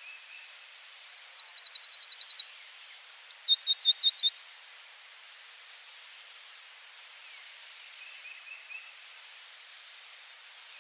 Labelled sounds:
Bachman's Sparrow (Peucaea aestivalis)
- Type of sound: song